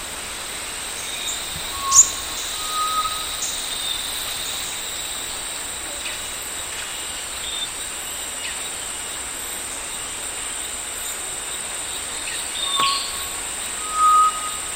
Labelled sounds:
Bornean Black Magpie (Platysmurus aterrimus)
- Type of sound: song
- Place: Menanggol tributary, Lower Kinabatangan River, Sabah, Borneo, Malaysia
- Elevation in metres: 10
- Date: 2013-08-21 08:00